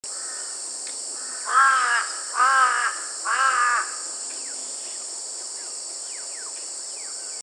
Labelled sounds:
Large-billed Crow (Corvus macrorhynchos)
- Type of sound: flight call
- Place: Tioman Island, south of Juara Village, Malaysia
- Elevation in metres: 30
- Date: 2013-09-28 08:30
- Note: [Southern Jungle Crows on Pulau Tioman seemed to have a slightly narrower and longer bill than mainland birds] Probably same bird as on XC201735, XC201737 or a bird in same group